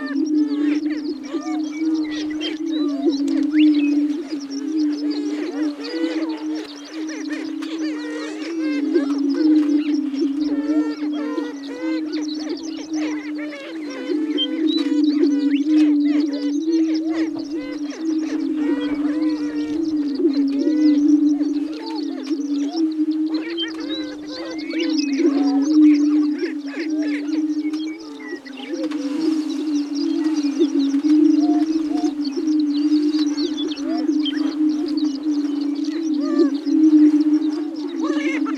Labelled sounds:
Greater Prairie Chicken (Tympanuchus cupido)
- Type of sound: call